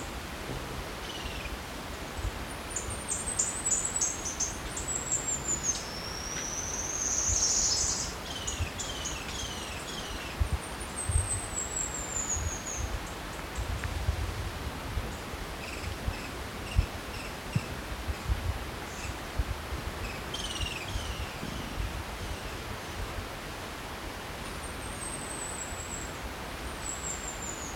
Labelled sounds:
Golden-eyed Flowerpiercer (Diglossa glauca)
- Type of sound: song